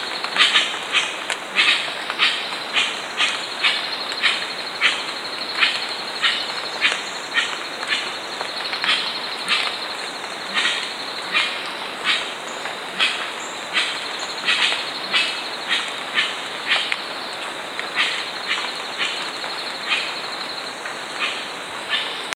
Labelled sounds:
Grey-winged Trumpeter (Psophia crepitans)
- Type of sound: alarm call